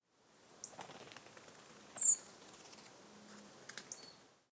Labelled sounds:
Common Blackbird (Turdus merula)
- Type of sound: flight call
- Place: Yumurtalık Lagünleri Milli Parkı (Halep çamı ormanı), Adana, Turkey
- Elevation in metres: 0
- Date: 2020-12-27 15:05